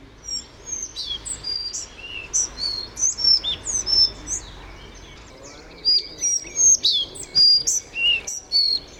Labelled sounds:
Collared Flycatcher (Ficedula albicollis)
- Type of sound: song
- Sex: male
- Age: adult
- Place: Beijershamn on Öland, Sweden
- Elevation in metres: 0
- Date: 2021-05-11 09:40
- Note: Hanen markerade tydligt sitt revir runt en holk vid parkeringen. Male was marked a territory around a bird box near the car parking place